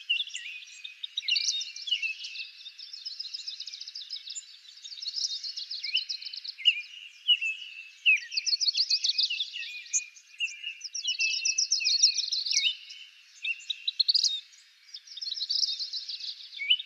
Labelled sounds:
Summer Tanager (Piranga rubra)
- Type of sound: dawn song